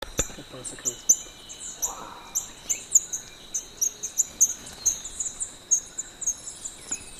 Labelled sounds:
Flame-faced Tanager (Tangara parzudakii)
- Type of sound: call
- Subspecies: parzudakii
- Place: Monterredondo, Cundinamarca, Colombia
- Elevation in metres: 2500
- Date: 2015-01-12 08:30
- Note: Calls from small flock (4-5 birds)